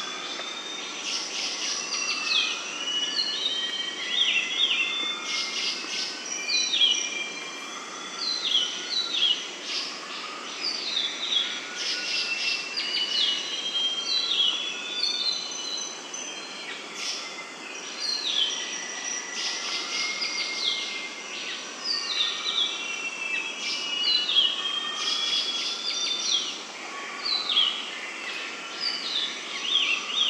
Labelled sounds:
Sunda Frogmouth (Batrachostomus cornutus)
- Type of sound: call